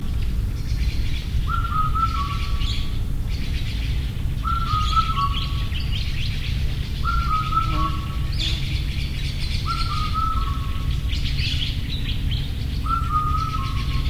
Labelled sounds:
Indian Cuckoo (Cuculus micropterus)
- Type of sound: song
- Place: Hunan province Yueyang Dong Ting Lake, China
- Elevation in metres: 30
- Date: 2010-06-21